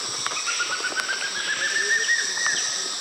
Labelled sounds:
Greyish Mourner (Rhytipterna simplex)
- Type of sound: song
- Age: adult
- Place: Regina, Piste Mataroni, French Guiana
- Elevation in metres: 120
- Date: 2022-11-13 08:00